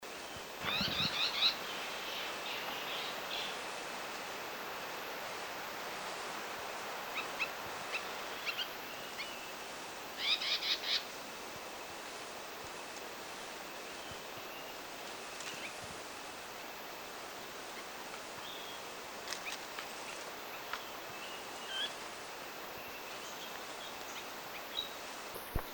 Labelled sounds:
Tawny-crowned Greenlet (Tunchiornis ochraceiceps)
- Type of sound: call
- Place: Cockscomb Basin Jaguar Preserve, Dangriga Prov., Belize
- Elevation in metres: 70
- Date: 1994-03-15
- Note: Typical call notes